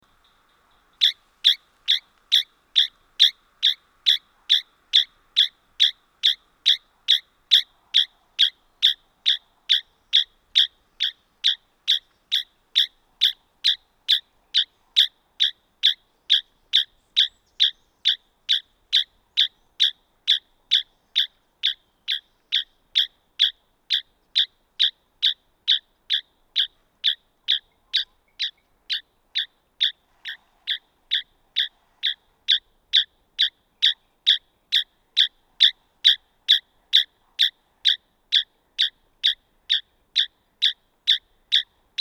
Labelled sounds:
Neblina Tapaculo (Scytalopus altirostris)
- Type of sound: song
- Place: Abra Barro Negro, Amazonas, Peru
- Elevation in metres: 4000
- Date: 2012-10-29 11:00
- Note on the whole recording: natural vocalization; song from a bird on a steep slope covered in dense and large tussock grass. The bird was moving between tussocks, both on the ground and with short flights, singing all the while